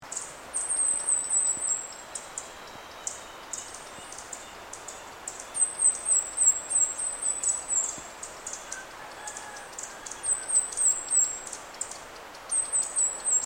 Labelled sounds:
Red-keeled Flowerpecker (Dicaeum australe)
- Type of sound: song
- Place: Mindanao; Zamboanga, Pasonanca Watershed Reserve, Sitio Canucutan, intake, Philippines
- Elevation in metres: 60
- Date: 2009-12-07
- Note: Previously published on AVoCet as AV10910. Certainty: 100%. ID determined by: not specifically indicated; recordist normally sees birds recorded and indicates if any question. GPS: estimate from Google Earth